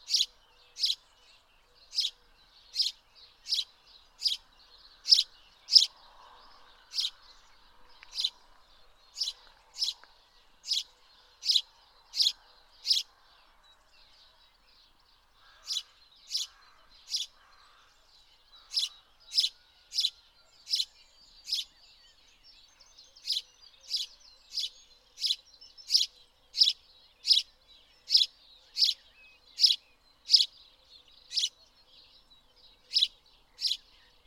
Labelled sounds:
House Sparrow (Passer domesticus)
- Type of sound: song